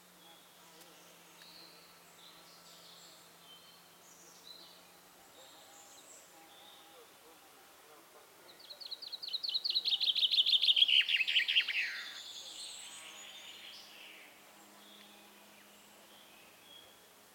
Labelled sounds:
Common Chaffinch (Fringilla coelebs)
- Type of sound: song